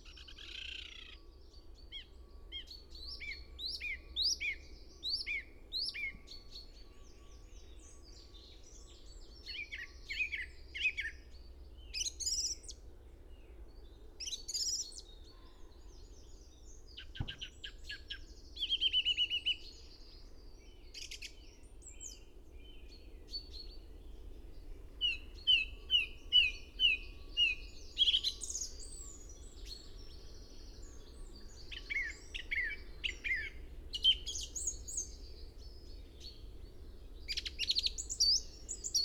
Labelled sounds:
Song Thrush (Turdus philomelos)
- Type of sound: song